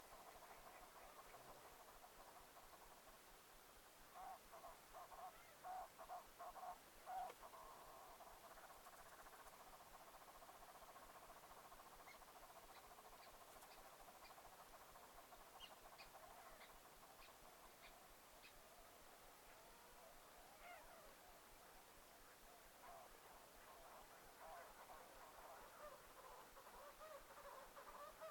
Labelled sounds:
Slender-billed Prion (Pachyptila belcheri)
- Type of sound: song
- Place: Kerguelen, île Haute, France
- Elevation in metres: 10
- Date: 2019-12-16 22:30